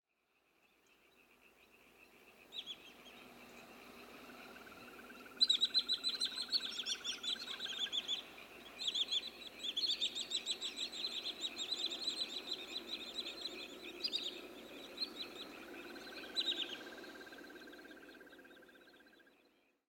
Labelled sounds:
Wood Sandpiper (Tringa glareola)
- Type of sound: flight call
- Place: Sentina Natural Regional Reserve, San Benedetto del Tronto, AP, Italy
- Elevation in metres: 0
- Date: 2022-04-14 19:00
- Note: A flock of ten birds feeding and flying over a pond